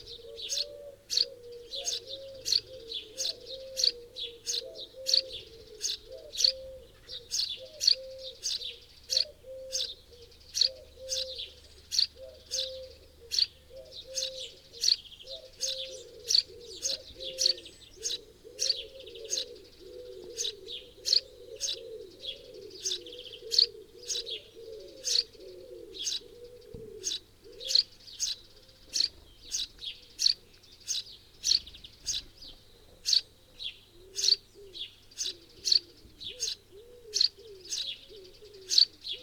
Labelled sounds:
Eurasian Tree Sparrow (Passer montanus)
- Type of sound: call